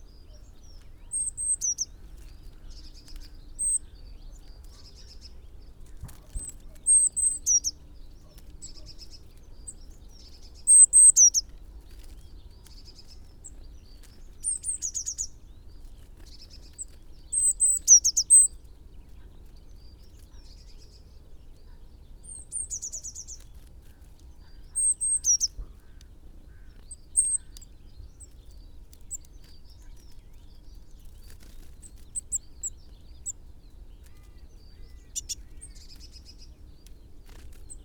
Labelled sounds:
Eurasian Blue Tit (Cyanistes caeruleus)
- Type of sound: call